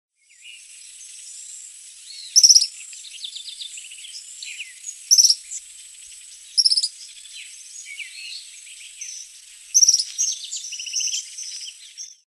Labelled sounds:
Common Tody-Flycatcher (Todirostrum cinereum)
- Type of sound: call
- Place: Boca de Macareo, Delta Amac, Venezuela
- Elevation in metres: 20
- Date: 1994-10-19 09:00
- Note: ID certainty 100%. (Archiv. tape 13 side A track 12 seq. A)